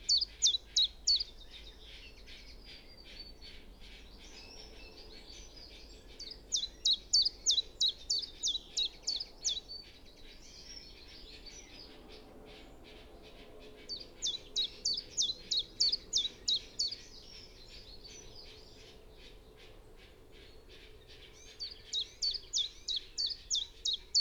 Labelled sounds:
Common Chiffchaff (Phylloscopus collybita)
- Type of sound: song